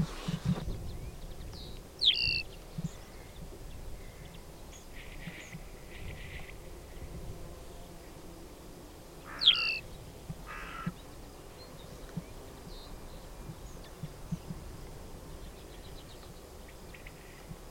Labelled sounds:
Tawny Pipit (Anthus campestris)
- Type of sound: song